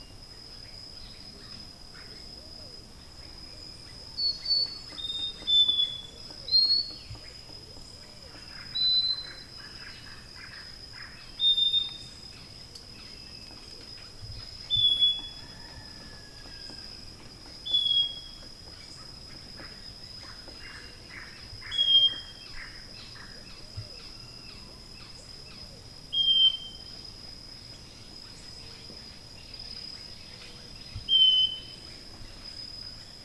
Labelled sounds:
Southern Nightingale-Wren (Microcerculus marginatus)
- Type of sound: song
- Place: Hotel Tinamú Birding Nature Reserve, Colombia
- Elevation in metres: 1000
- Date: 2016-03-04 07:00
- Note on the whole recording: ground-secondary growth-overcast morning